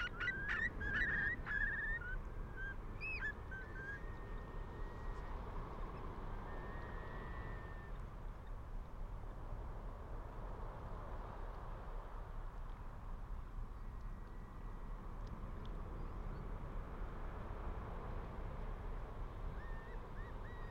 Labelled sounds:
Eurasian Whimbrel (Numenius phaeopus)
- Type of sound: call